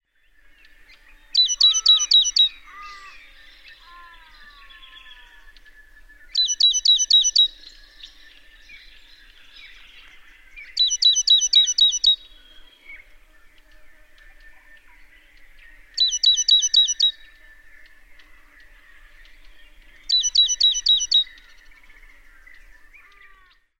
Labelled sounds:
Crimson Chat (Epthianura tricolor)
- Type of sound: song
- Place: Belah, Gundabooka National Park, NSW, Australia
- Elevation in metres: 125
- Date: 2009-09-09 07:23
- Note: Male calling from dead branch. Oscillation type call